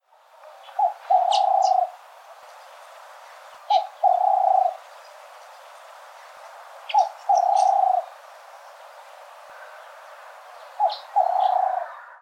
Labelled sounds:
Ring-necked Dove (Streptopelia capicola)
- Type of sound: call
- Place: City of Matlosana (near Klerksdorp), Southern DC, North West, South Africa
- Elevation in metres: 1300
- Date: 2020-01-08 15:30
- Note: Short call from bird at suburban feeding site